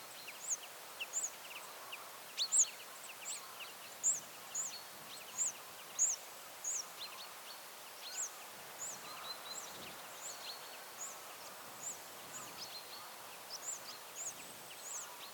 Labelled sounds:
Hawfinch (Coccothraustes coccothraustes)
- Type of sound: flight call
- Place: Essen, Antwerpen, Vlaanderen, Belgium
- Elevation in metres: 30
- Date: 2018-10-12 00:00